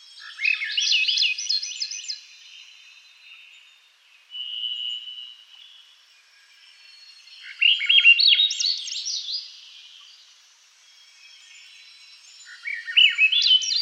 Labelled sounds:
Swainson's Thrush (Catharus ustulatus)
- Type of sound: song